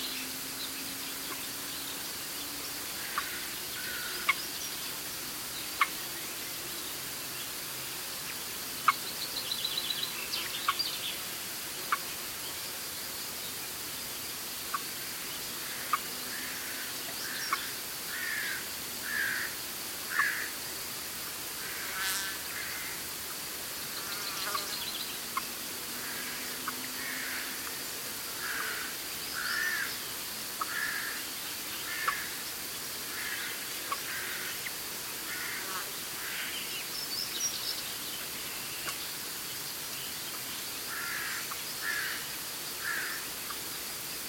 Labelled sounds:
Common Moorhen (Gallinula chloropus)
- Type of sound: call
- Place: Moirans, France
- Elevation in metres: 185
- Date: 2004-06-10
- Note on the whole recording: with youngs